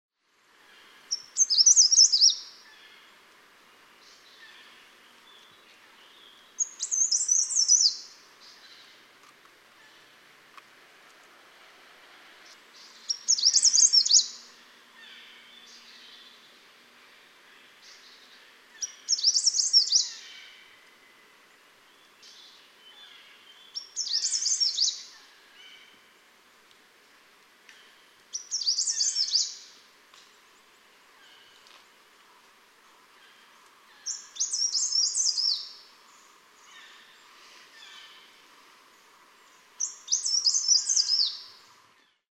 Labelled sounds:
Grey-hooded Warbler (Phylloscopus xanthoschistos)